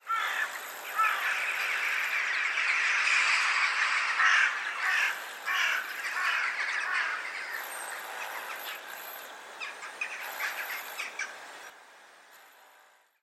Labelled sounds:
Western Jackdaw (Coloeus monedula)
- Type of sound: call, flight call
- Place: Brederolaan, Eindhoven, Noord-Brabant, Netherlands
- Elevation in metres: 20
- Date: 2023-02-09 08:10